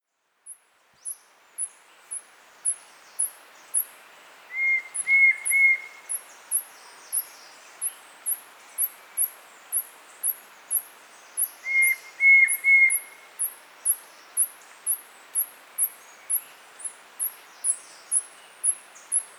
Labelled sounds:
White-bellied Antpitta (Grallaria hypoleuca)
- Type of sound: song
- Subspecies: castanea
- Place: Cabañas San Isidro, Cosanga, Napo, Ecuador
- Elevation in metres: 2100
- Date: 2015-02-26 13:00
- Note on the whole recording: Same bird as XC224708. Short playback of the bird's own song. It came closer but didn't show up. Sennheiser ME66 +FEL 3.5 MX + Sony M10; high-pass filter (1000Hz, 6dB)